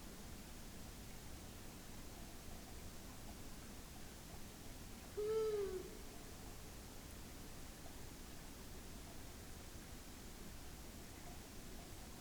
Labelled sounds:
Long-eared Owl (Asio otus)
- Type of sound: song